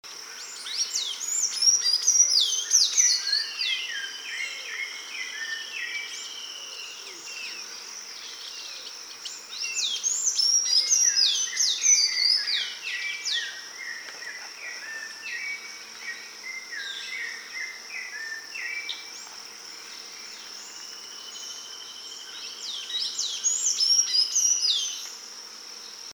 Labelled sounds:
Sayaca Tanager (Thraupis sayaca)